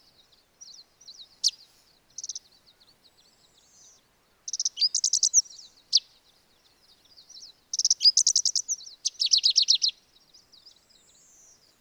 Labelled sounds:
Rufous-breasted Accentor (Prunella strophiata)